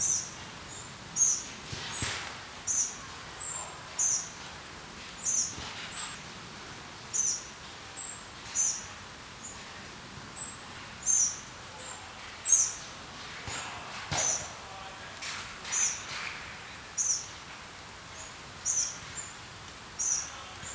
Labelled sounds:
Eurasian Wren (Troglodytes troglodytes)
- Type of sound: call